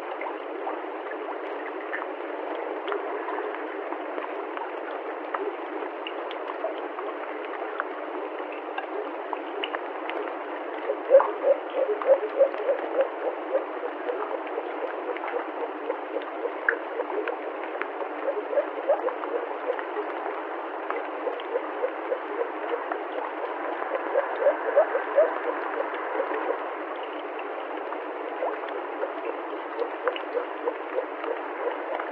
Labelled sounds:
Moor Frog (Rana arvalis)
- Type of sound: advertisement call